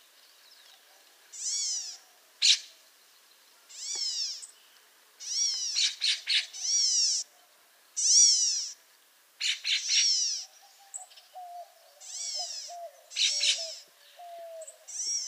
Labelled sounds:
California Scrub Jay (Aphelocoma californica)
- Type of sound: call